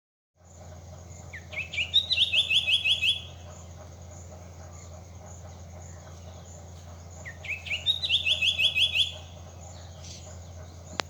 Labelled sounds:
Black-headed Cuckooshrike (Lalage melanoptera)
- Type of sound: song
- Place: Chokhlawas at Kacherawala, Jaipur, Rajasthan, India
- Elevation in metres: 440
- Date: 2020-07-26 18:00